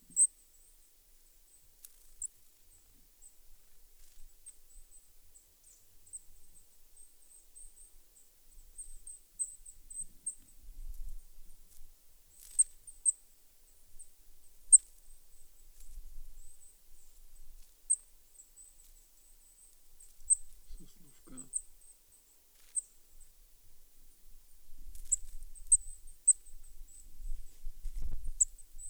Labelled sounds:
Goldcrest (Regulus regulus)
- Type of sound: call